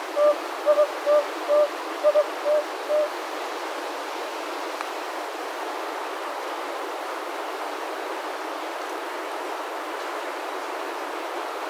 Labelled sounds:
Whiskered Screech Owl (Megascops trichopsis)